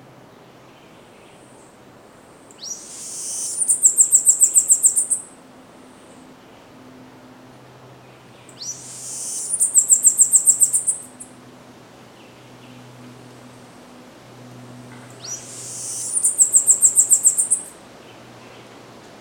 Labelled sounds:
Bananaquit (Coereba flaveola)
- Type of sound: song